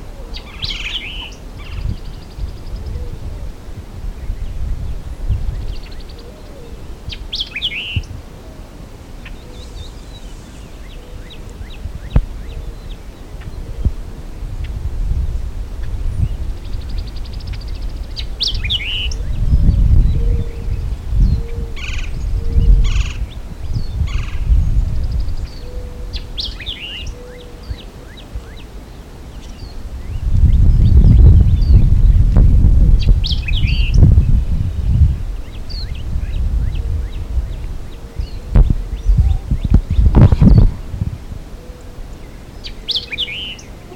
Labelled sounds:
White-eyed Vireo (Vireo griseus)
- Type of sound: song